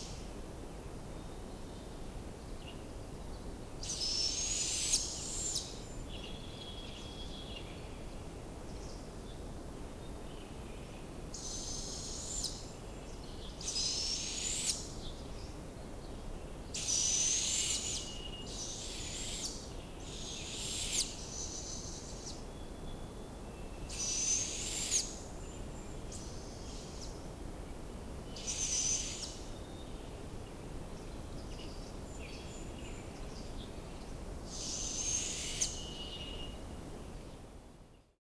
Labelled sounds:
Barred Owl (Strix varia)
- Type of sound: begging call